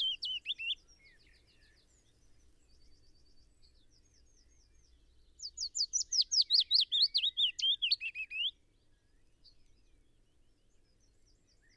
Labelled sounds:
Willow Warbler (Phylloscopus trochilus)
- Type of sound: song